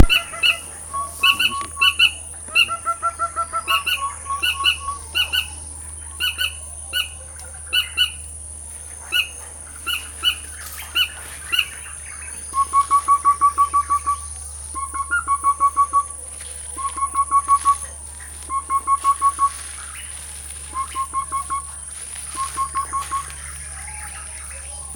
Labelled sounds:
White-spotted Flufftail (Sarothrura pulchra)
- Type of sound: call, song
- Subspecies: pulchra
- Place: Aboabo, Kakum National Park, Ghana
- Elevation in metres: 100
- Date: 2021-11-05 11:00